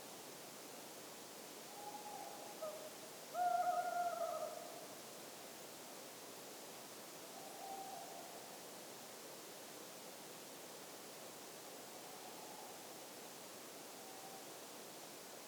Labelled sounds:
Tawny Owl (Strix aluco)
- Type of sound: song